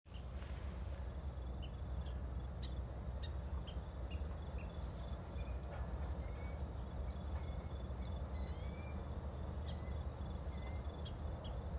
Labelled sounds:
Brown-cheeked Rail (Rallus indicus)
- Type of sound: call
- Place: Tianliaoyang Wetland, Gongliao District, New Taipei City, Taiwan
- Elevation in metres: 10
- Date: 2023-02-16 09:30